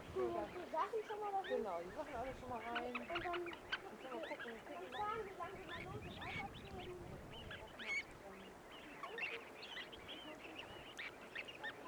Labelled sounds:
Dunlin (Calidris alpina)